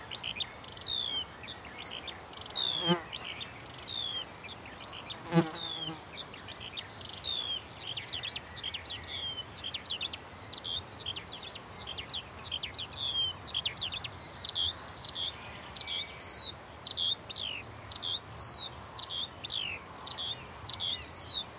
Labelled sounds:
Eurasian Skylark (Alauda arvensis)
- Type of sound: song